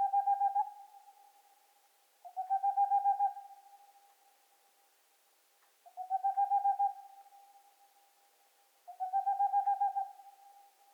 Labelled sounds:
Boreal Owl (Aegolius funereus)
- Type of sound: song